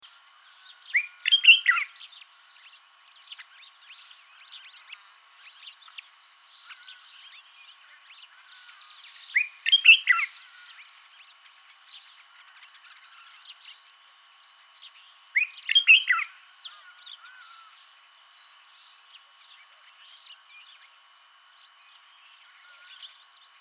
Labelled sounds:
African Red-eyed Bulbul (Pycnonotus nigricans)
- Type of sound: song
- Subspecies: nigricans
- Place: Onseepkans, Northern Cape, South Africa
- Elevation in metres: 380
- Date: 2019-10-26 08:04